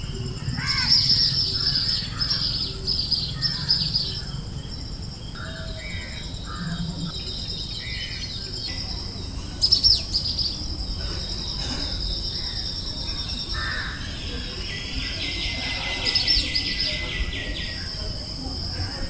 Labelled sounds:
Asian Palm Swift (Cypsiurus balasiensis)
- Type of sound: call
- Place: IIT Madras, Chennai, Tamil Nadu, India
- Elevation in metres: 10
- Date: 2015-10-22 06:00